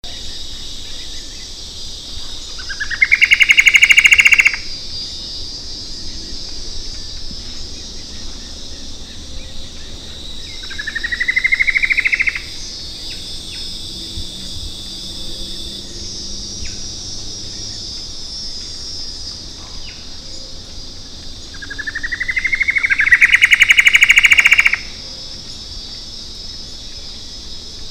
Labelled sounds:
Plumbeous Antbird (Myrmelastes hyperythrus)
- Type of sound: song
- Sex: female, male
- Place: Rio Branco, Acre, Brazil
- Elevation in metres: 150
- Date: 2013-10-15 09:30